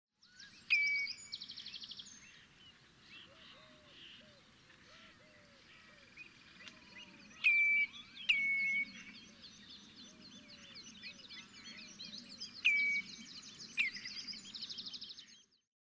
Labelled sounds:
Common Redshank (Tringa totanus)
- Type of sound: call
- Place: Walsoorden, Hulst, Zeeland, Netherlands
- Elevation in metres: 0
- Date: 2019-05-18 08:45
- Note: Calls of two birds